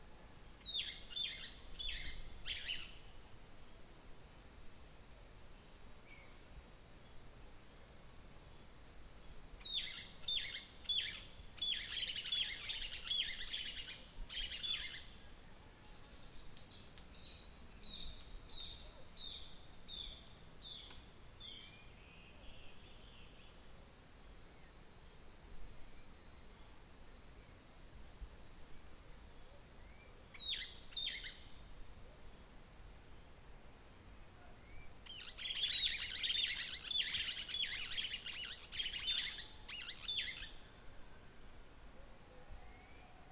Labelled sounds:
Boat-billed Flycatcher (Megarynchus pitangua)
- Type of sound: song
- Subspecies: pitangua
- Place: Pico da Caledônia, Nova Friburgo, RJ, Brazil
- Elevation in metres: 1300
- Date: 2016-04-11 12:00
- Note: Eucalyptus forest